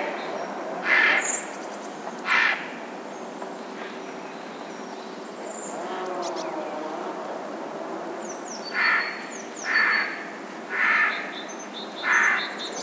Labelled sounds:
Eurasian Jay (Garrulus glandarius)
- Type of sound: call